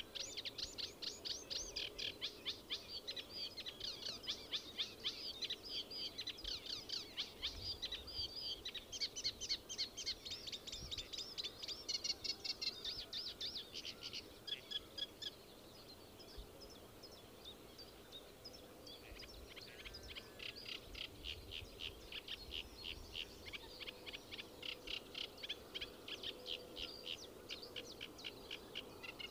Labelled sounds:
Eurasian Reed Warbler (Acrocephalus scirpaceus)
- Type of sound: song